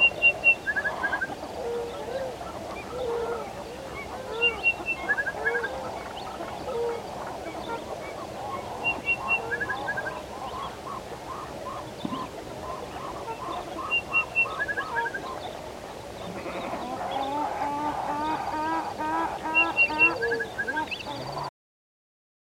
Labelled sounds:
Bokmakierie (Telophorus zeylonus)
- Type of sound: song